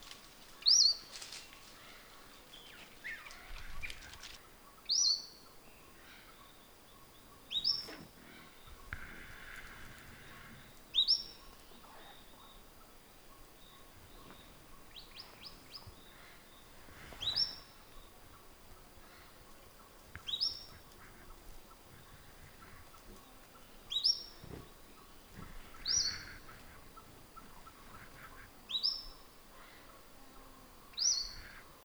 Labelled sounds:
Cordilleran Flycatcher (Empidonax occidentalis)
- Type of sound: song